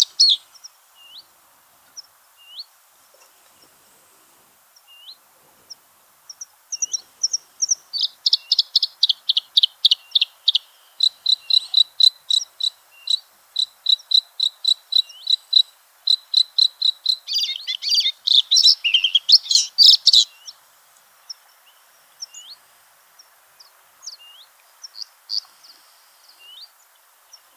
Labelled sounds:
Bluethroat (Luscinia svecica)
- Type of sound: song